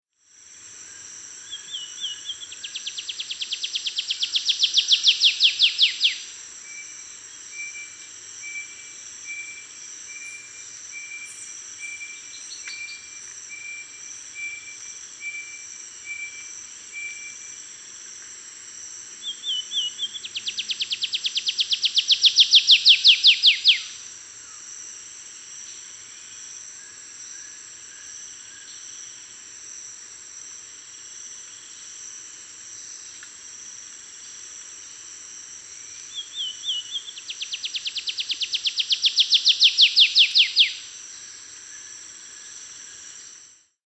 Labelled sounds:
Buff-rumped Warbler (Myiothlypis fulvicauda)